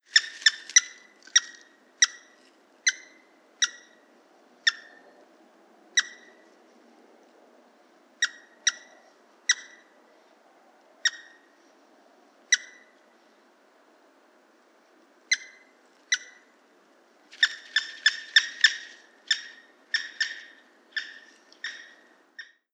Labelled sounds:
Grey-headed Woodpecker (Picus canus)
- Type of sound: call
- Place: Överrödå, Umeå, Västerbottens län, Sweden
- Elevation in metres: 280
- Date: 2021-11-10 09:30